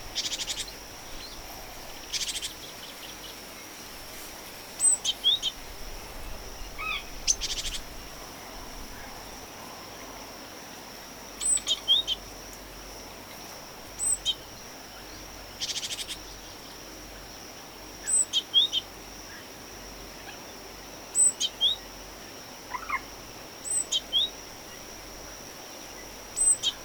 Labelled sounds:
Great Tit (Parus major)
- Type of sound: song